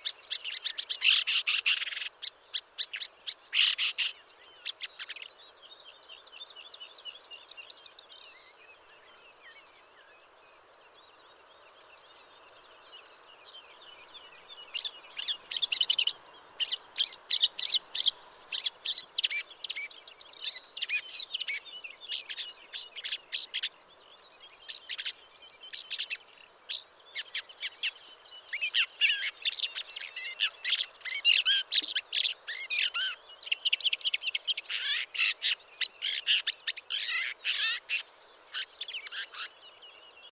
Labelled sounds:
Woodchat Shrike (Lanius senator)
- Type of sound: song